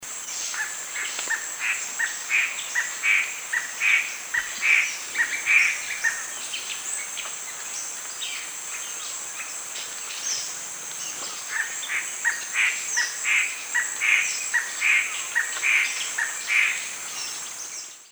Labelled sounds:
Grey Antbird (Cercomacra cinerascens)
- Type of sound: call
- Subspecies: immaculata
- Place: Manaus. INPA tower on ZF-2, Brazil
- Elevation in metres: 100
- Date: 1998-12-14 10:20